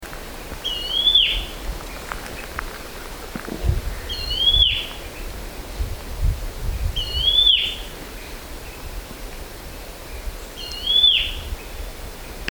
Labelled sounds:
Stripe-backed Antbird (Myrmorchilus strigilatus)
- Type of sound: call, song
- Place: Chiquitos Province, Departamento de Santa Cruz, Bolivia
- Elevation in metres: 300
- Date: 2019-05-12 10:00